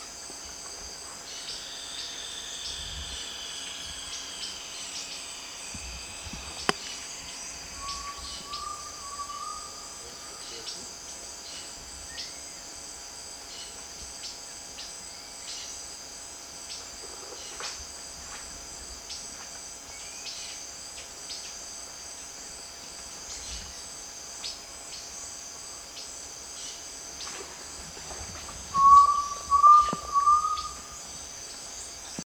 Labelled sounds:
Undulated Tinamou (Crypturellus undulatus)
- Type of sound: song